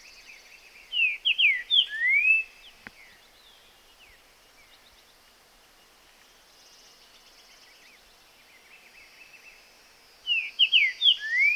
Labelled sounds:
Green-winged Saltator (Saltator similis)
- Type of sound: song